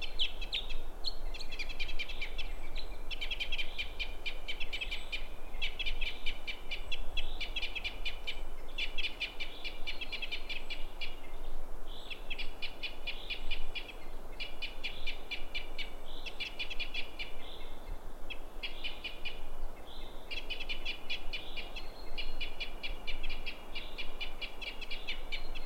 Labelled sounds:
Red Crossbill (Loxia curvirostra)